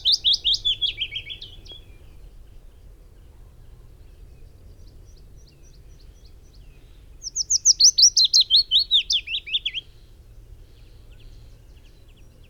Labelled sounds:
Willow Warbler (Phylloscopus trochilus)
- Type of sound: song